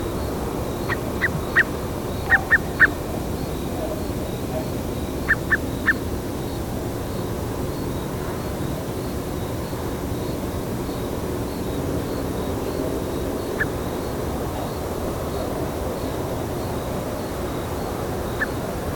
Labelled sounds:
Common Poorwill (Phalaenoptilus nuttallii)
- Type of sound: flight call
- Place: East Loma Alta Drive, Altadena, Los Angeles County, California, United States
- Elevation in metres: 460
- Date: 2017-12-02 20:38
- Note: Flight calls recorded from a bird perched on a steep slope at the boundary between chaparral and a suburban neighborhood. Seen by its eye shine. Some of the sounds probably occurred when the bird flew out to pursue bugs. Equipment: Sony PCM-M10 recorder, a Sennheiser ME62 microphone, and a Telinga 22 inc h parabolic dish. Edits: trimmed and normalized to -3 dB